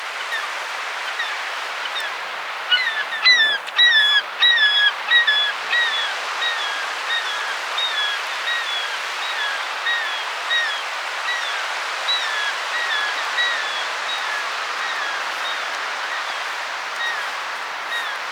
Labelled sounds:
Glaucous Gull (Larus hyperboreus)
- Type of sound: flight call, long call, song
- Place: Westfjords Region, Iceland
- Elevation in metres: 0
- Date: 2018-07-19 14:00